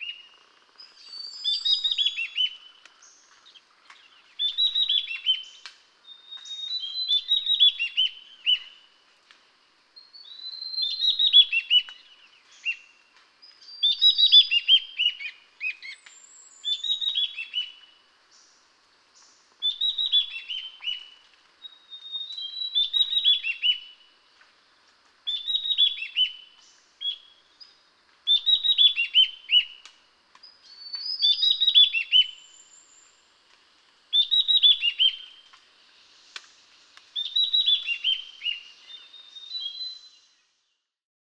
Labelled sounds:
Mountain Wren-Babbler (Gypsophila crassa)
- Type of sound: song